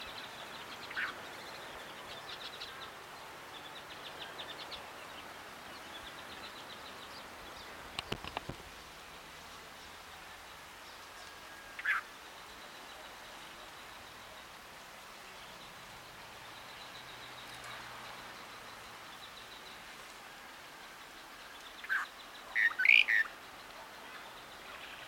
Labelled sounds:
Cape Verde Warbler (Acrocephalus brevipennis)
- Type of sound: call, song
- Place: Achada Fazenda, Santa Cruz, Cape Verde
- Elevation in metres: 10
- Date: 2022-04-16 06:40